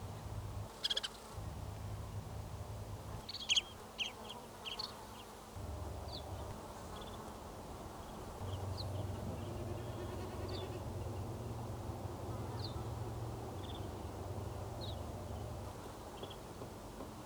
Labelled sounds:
Snow Bunting (Plectrophenax nivalis)